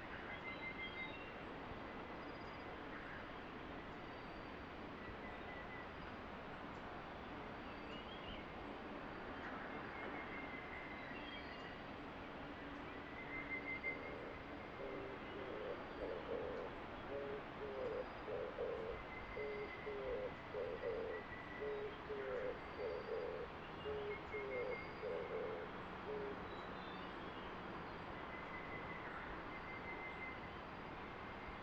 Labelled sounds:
Oriental Turtle Dove (Streptopelia orientalis)
- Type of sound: song